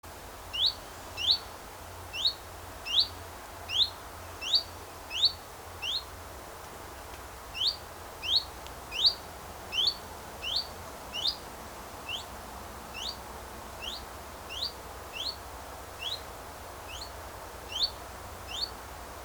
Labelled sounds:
Common Chiffchaff (Phylloscopus collybita)
- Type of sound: call
- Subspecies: abietinus
- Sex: male
- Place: Dubovskiy rayon, Volgogradskaya oblast', Russian Federation
- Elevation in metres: 130
- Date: 2016-10-10 06:00